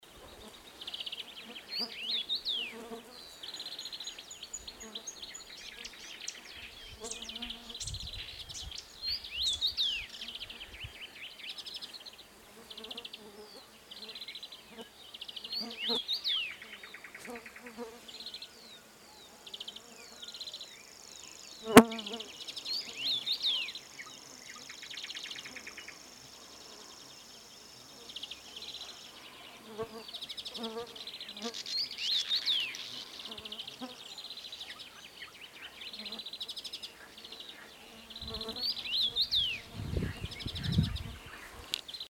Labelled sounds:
Common Rosefinch (Carpodacus erythrinus)
- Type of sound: song
- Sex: male
- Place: Gmina Wola Uhruska (near Siedliszcze), włodawski, lubelskie, Poland
- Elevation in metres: 160
- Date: 2018-05-28 15:00
- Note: Lowland area with dense herbaceous and shrubby vegetation, ponds, canals and dead meanders